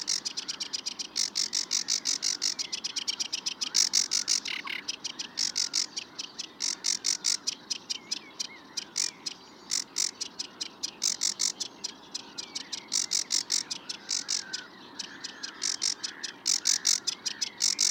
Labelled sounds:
Sedge Warbler (Acrocephalus schoenobaenus)
- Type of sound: song